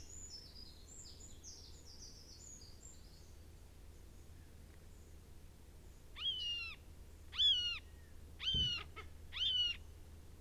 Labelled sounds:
Common Buzzard (Buteo buteo)
- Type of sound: call